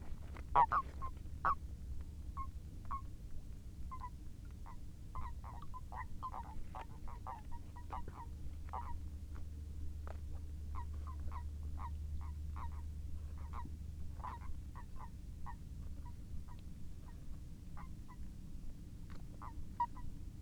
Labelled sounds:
Common Toad (Bufo bufo)
- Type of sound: advertisement call